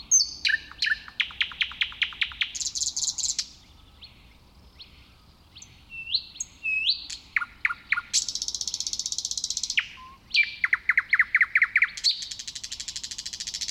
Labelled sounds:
Thrush Nightingale (Luscinia luscinia)
- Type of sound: song